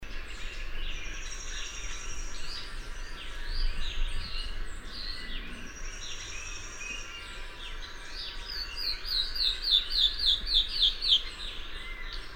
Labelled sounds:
Star-throated Antwren (Rhopias gularis)
- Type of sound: song
- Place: Parque do Zizo, Sao Paulo state, Brazil
- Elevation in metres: 700
- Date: 2006-11-06 05:27